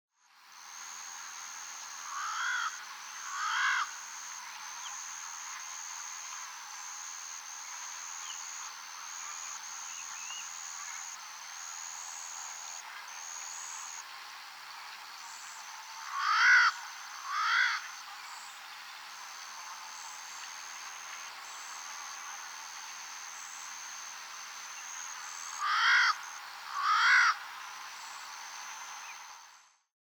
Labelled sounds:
American Crow (Corvus brachyrhynchos)
- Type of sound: call
- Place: Flamingo Campground, Everglades National Park, Florida, United States
- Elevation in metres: 0
- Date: 2014-07-04 09:55
- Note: In the background of a recording made at a campground by Florida Bay